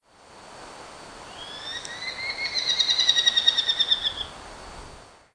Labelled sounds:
Merlin (Falco columbarius)
- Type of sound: call
- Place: Bear Head Lake State Park, St. Louis, Minnesota, United States
- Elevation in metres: 460
- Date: 2011-05-14 14:04
- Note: A pair of Merlins were chasing eachother and periodically making this sound. I'm unsure whether it was mating-related or territory-related. Recorded with cell phone